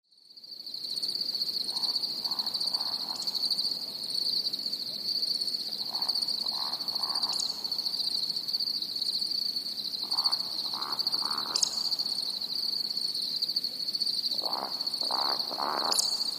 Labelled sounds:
Eurasian Woodcock (Scolopax rusticola)
- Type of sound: flight call, song
- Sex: male
- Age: adult
- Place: Gmina Płaska (near Płaska), Powiat augustowski, Podlaskie, Poland
- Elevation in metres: 130
- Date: 2022-06-01 06:00